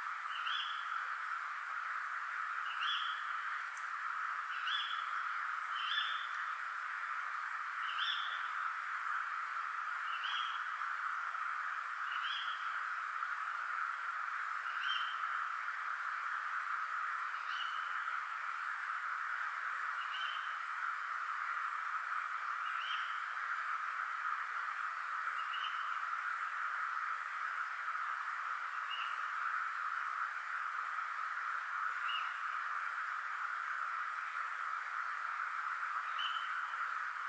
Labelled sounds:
Tawny Owl (Strix aluco)
- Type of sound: call